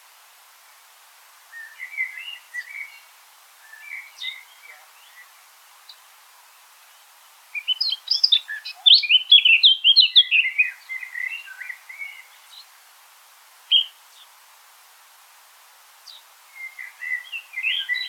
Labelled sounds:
Eurasian Blackcap (Sylvia atricapilla)
- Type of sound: song